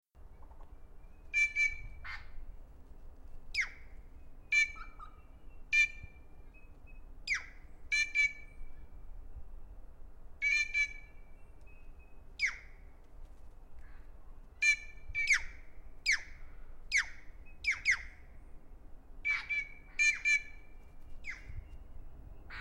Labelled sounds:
Black-chested Jay (Cyanocorax affinis)
- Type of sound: call
- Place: Sierra Nevada de Santa Marta, Magdalena, Colombia
- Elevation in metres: 2300
- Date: 2008-01-31 13:00
- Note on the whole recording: A long recording to show the conversation these 5 birds might have had. Great birds, rich calls